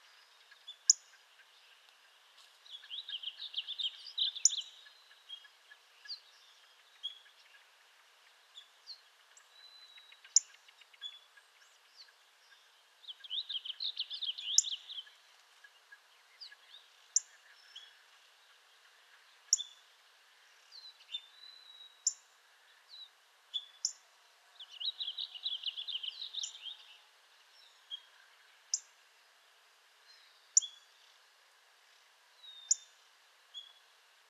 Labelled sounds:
Abert's Towhee (Melozone aberti)